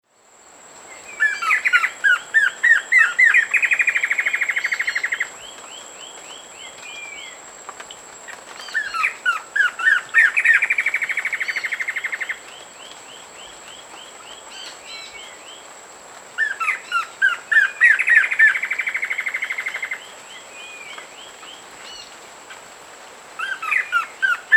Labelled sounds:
Blackish Antbird (Cercomacroides nigrescens)
- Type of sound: song
- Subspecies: nigrescens
- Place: Ouanary aircraft and digue, French Guiana
- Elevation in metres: 2
- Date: 2010-04-13